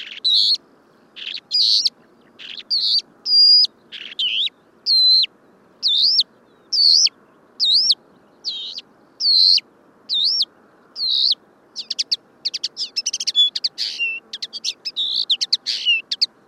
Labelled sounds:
Calandra Lark (Melanocorypha calandra)
- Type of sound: song